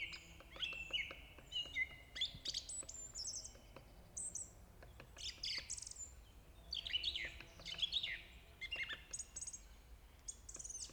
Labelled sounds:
Song Thrush (Turdus philomelos)
- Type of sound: song